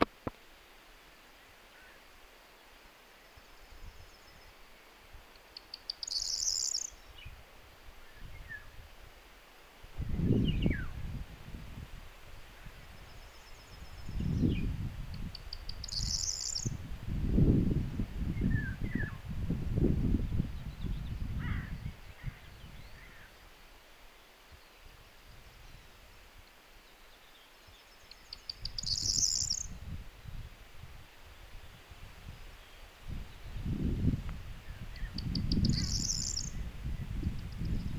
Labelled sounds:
Corn Bunting (Emberiza calandra)
- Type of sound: song
- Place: Siekówko, wolsztyński, wielkopolskie, Poland
- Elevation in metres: 60
- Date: 2020-06-19 17:20